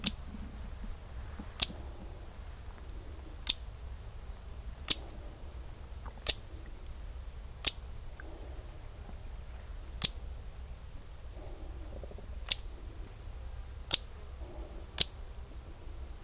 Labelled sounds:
New Zealand Fernbird (Poodytes punctatus)
- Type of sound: call
- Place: Parapara, Tasman District, Tasman, New Zealand
- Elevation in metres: 10
- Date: 2013-04-14 13:30